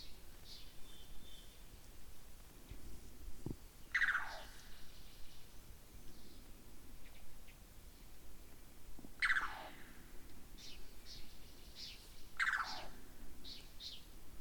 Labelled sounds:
Rwenzori Turaco (Gallirex johnstoni)
- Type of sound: call